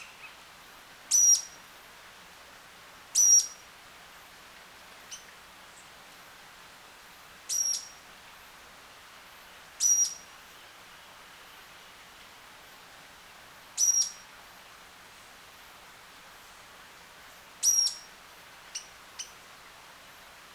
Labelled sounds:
Rufous-breasted Flycatcher (Leptopogon rufipectus)
- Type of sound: song